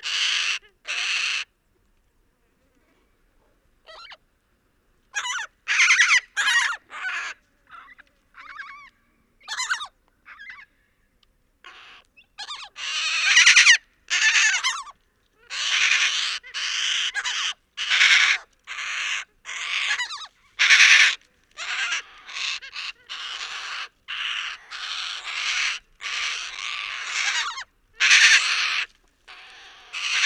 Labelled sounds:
Major Mitchell's Cockatoo (Lophochroa leadbeateri)
- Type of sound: call